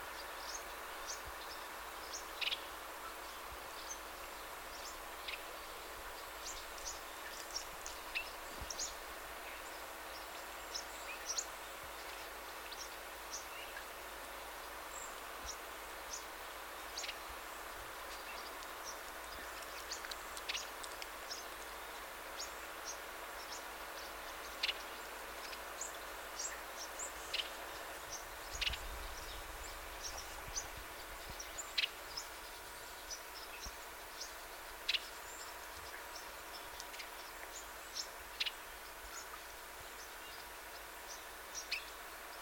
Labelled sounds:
Western Tanager (Piranga ludoviciana)
- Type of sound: call
- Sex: female
- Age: adult
- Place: Quilcene, Jefferson County, Washington, United States
- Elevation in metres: 20
- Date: 2020-08-06 18:26
- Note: habitat: open wetland valley, mainly cattail, thistle, and willow with some young pine trees. This bird was in a standing dead tree in the middle of the valley. Other birds were in the tree as well such as cedar waxwings